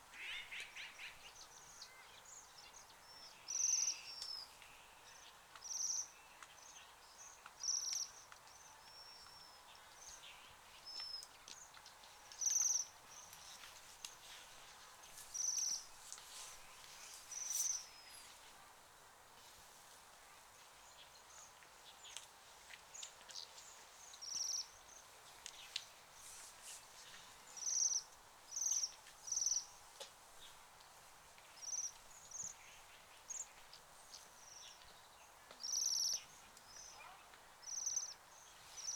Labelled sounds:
Bohemian Waxwing (Bombycilla garrulus)
- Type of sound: call
- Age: adult
- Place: Xinglong Park, Beijing, Beijing, China
- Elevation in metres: 30
- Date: 2024-01-09 16:12